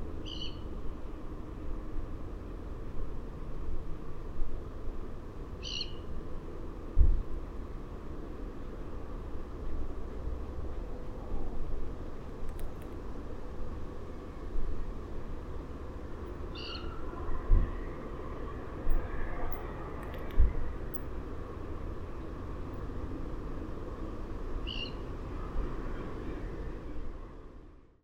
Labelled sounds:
Sandwich Tern (Thalasseus sandvicensis)